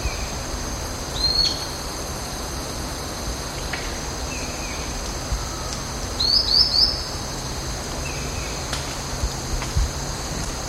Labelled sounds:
White-lored Tyrannulet (Ornithion inerme)
- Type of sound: song